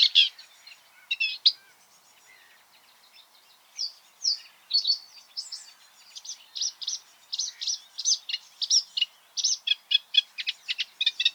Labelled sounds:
Eurasian Reed Warbler (Acrocephalus scirpaceus)
- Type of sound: song